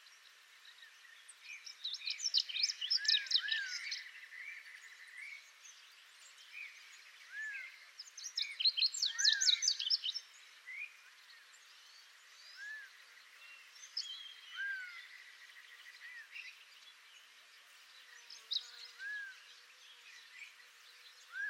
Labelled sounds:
Lazuli Bunting (Passerina amoena)
- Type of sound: song